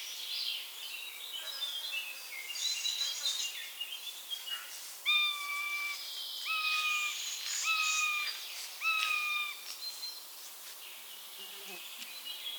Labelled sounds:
Common Buzzard (Buteo buteo)